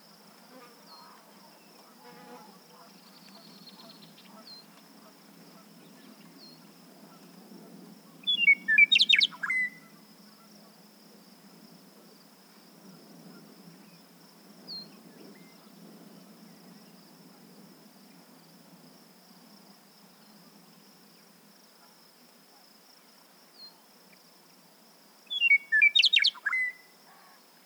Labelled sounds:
Western Meadowlark (Sturnella neglecta)
- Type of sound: song